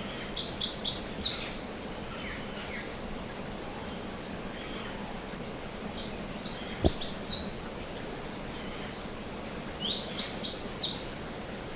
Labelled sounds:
Dusky-headed Brushfinch (Atlapetes fuscoolivaceus)
- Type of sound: song